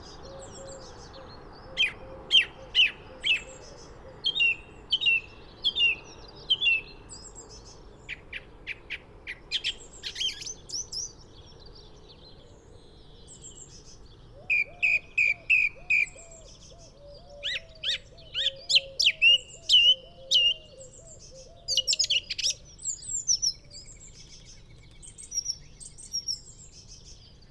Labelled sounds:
Song Thrush (Turdus philomelos)
- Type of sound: song
- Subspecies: clarkei
- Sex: male
- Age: adult
- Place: Ryedale District (near Helperthorpe), North Yorkshire, England, United Kingdom
- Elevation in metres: 80
- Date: 2023-02-06 06:31